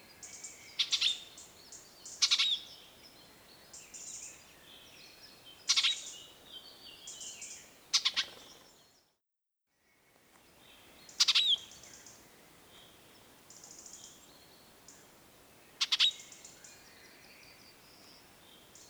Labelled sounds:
Icterine Warbler (Hippolais icterina)